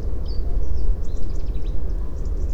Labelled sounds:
Cetti's Warbler (Cettia cetti)
- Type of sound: song
- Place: Tacumshin Lake (East End), County Wexford, Ireland
- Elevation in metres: 0
- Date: 2022-12-01 08:30
- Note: Now resuming bird